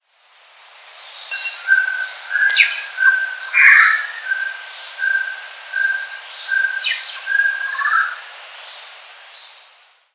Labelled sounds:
Crimson-headed Partridge (Haematortyx sanguiniceps)
- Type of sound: call
- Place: Kiau Gap Viewpoint, Kinabalu Park, Sabah, Borneo, Malaysia
- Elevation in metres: 1800
- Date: 2023-11-03 12:30